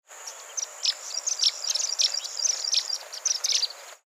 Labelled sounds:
Indian Silverbill (Euodice malabarica)
- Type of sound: call
- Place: Rubish dump Quriyat, Oman
- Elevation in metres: 50
- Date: 2012-12-18 08:50